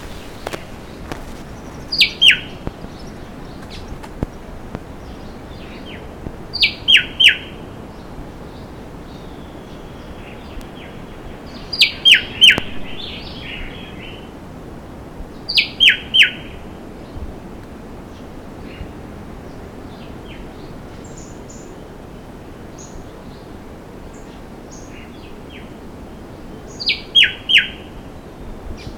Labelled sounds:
Buff-breasted Wren (Cantorchilus leucotis)
- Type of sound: call
- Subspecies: leucotis
- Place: Department of Magdalena; Parque Nacional Natural Tayrona, Colombia
- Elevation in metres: 340
- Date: 2016-04-08 07:30